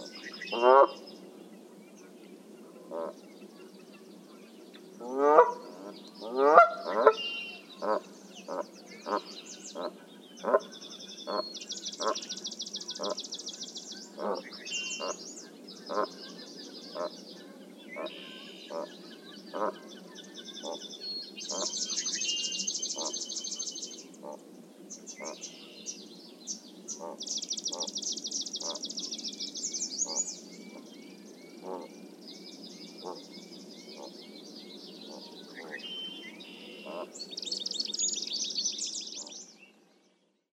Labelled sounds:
Canada Goose (Branta canadensis)